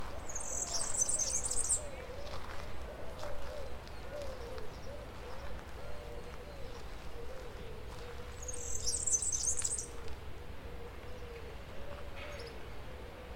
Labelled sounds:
European Serin (Serinus serinus)
- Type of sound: call, song
- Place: Baix Camp (near Cambrils), Tarragona, Catalunya, Spain
- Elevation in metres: 0
- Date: 2020-06-08 09:00